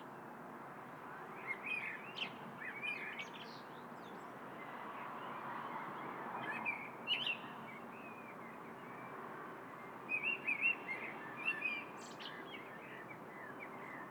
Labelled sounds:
Common Blackbird (Turdus merula)
- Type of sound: song